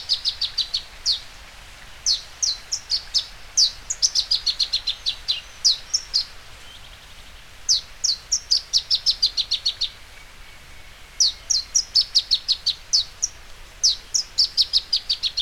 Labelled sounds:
Southern Yellowthroat (Geothlypis velata)
- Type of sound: song